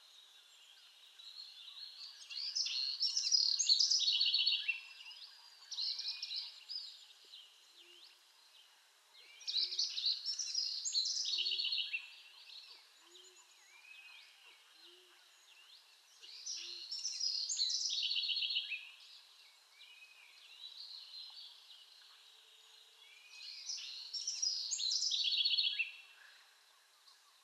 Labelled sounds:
House Wren (Troglodytes aedon)
- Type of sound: song